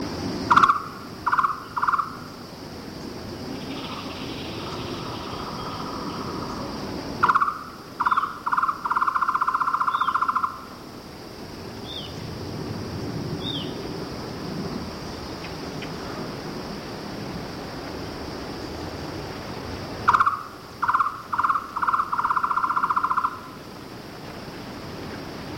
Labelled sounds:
Flame-fronted Barbet (Psilopogon armillaris)
- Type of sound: song
- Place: Java, Cibodas NP, Indonesia
- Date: 1998-07-25
- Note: Previously published on AVoCet as AV5279. Certainty: 100%. ID determined by: not seen; matches XC cuts. GPS: estimate from Google Earth